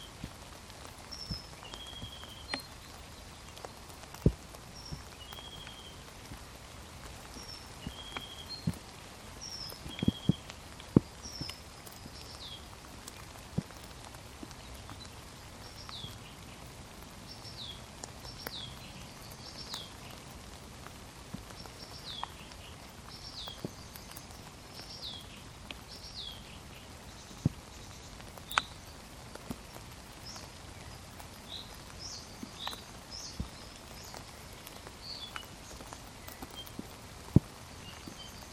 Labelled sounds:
Blyth's Reed Warbler (Acrocephalus dumetorum)
- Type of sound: song